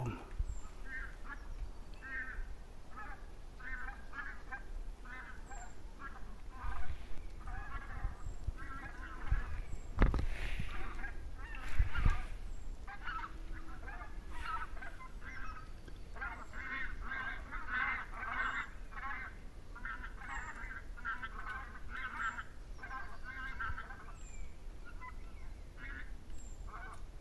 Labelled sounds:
Taiga Bean Goose (Anser fabalis)
- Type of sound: flight call
- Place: Region Hannover (near Uetze), Niedersachsen, Germany
- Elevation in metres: 50
- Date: 2021-01-31 12:00